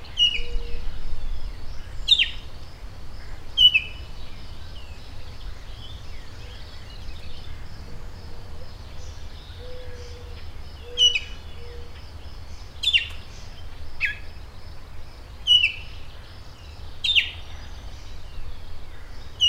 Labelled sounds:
Baltimore Oriole (Icterus galbula)
- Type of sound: call